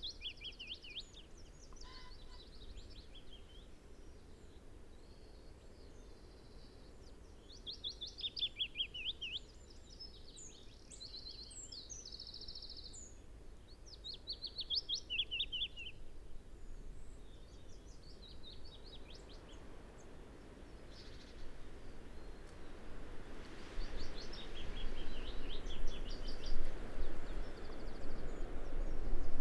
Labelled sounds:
Willow Warbler (Phylloscopus trochilus)
- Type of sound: song